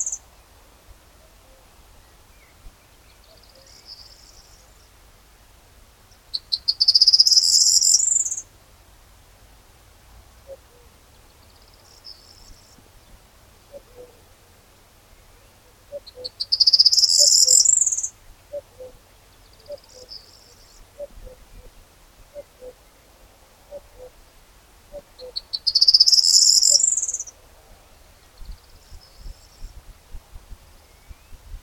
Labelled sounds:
Corn Bunting (Emberiza calandra)
- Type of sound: song